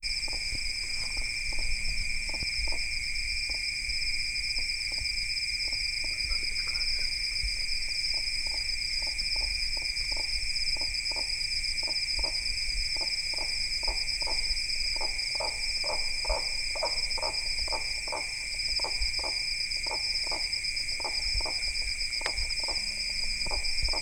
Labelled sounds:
Rote Boobook (Ninox rotiensis)
- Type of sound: song
- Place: Bolatena, Northern Roti, Indonesia
- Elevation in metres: 10
- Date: 2016-10-08 04:30
- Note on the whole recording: Pair of Rote Boobook